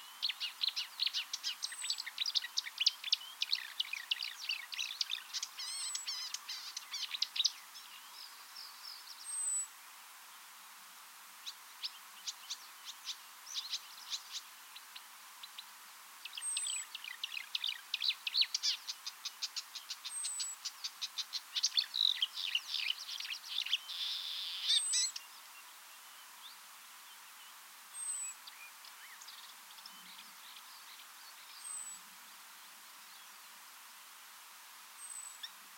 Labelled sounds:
Marsh Warbler (Acrocephalus palustris)
- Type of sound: song